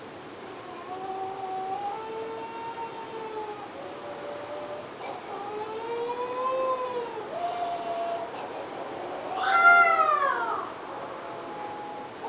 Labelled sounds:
Wedge-tailed Shearwater (Ardenna pacifica)
- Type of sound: song
- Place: New South Wales, Australia
- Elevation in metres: 90
- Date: 2019-03-12 04:30
- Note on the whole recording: Nocturnal calls made by birds at breeding colony